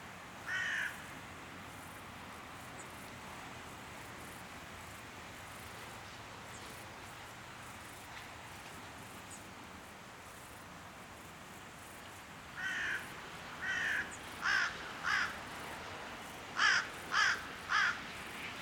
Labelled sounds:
Carrion Crow (Corvus corone)
- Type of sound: call